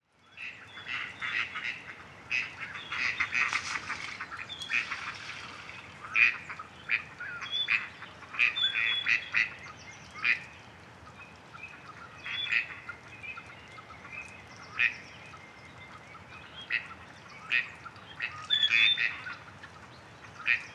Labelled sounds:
Gadwall (Mareca strepera)
- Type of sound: call
- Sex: female, male
- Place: Fårskäret, Nordmaling Municipality, Västerbottens län, Sweden
- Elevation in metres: 0
- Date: 2023-05-07 06:30